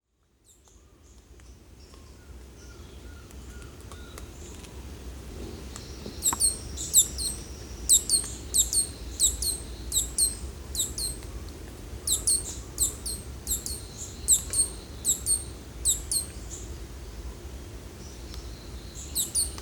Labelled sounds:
Versicolored Emerald (Chrysuronia versicolor)
- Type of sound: call
- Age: adult
- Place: Rua das Amoreiras, Reserva Florestal Morro Grande, São Lourenço da Serra, São Paulo, Brazil
- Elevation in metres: 1000
- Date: 2020-09-24 06:24
- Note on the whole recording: Recorded with cell phone and homemade parabolic